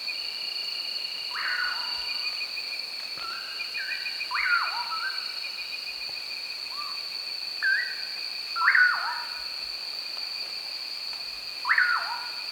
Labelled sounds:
Short-tailed Nighthawk (Lurocalis semitorquatus)